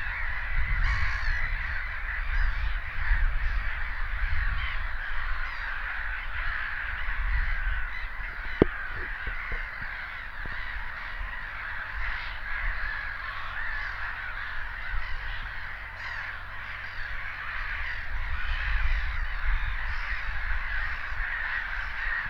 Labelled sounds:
Black-headed Gull (Chroicocephalus ridibundus)
- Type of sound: song